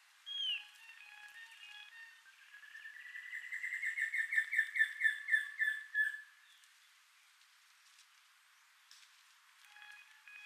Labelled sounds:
Buff-throated Woodcreeper (Xiphorhynchus guttatus)